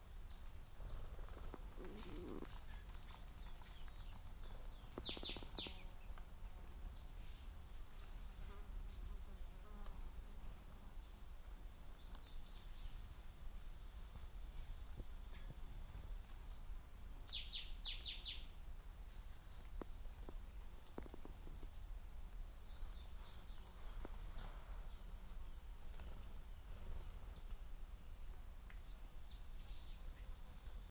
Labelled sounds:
Flavescent Warbler (Myiothlypis flaveola)
- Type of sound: song
- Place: Botelhos, Minas Gerais, Brazil
- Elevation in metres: 950
- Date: 2014-01-23 19:00